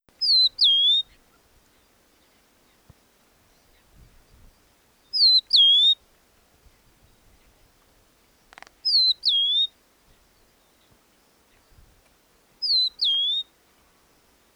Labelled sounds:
Rufous-naped Lark (Mirafra africana)
- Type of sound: call
- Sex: male
- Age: adult
- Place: Vaalbank, Dewetsdorp, South Africa
- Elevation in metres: 1500
- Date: 2023-12-27 11:00